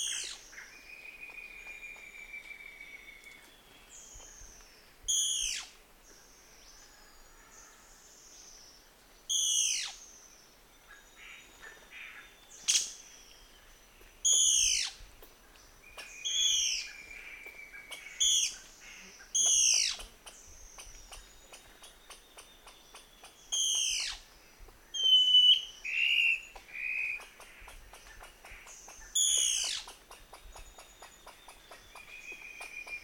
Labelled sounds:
Black-spotted Bare-eye (Phlegopsis nigromaculata)